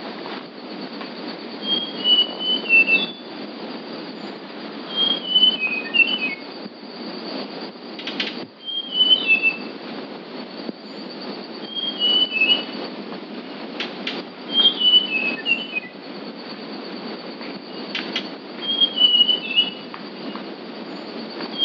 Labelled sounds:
Sulawesi Blue Flycatcher (Cyornis omissus)